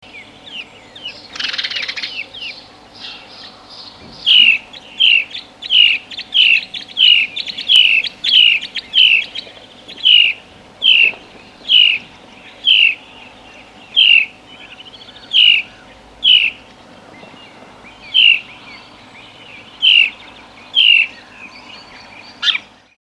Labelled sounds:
House Sparrow (Passer domesticus)
- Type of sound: call
- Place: Liukkola, Taipalsaari, Finland
- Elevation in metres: 90
- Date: 1986-05-03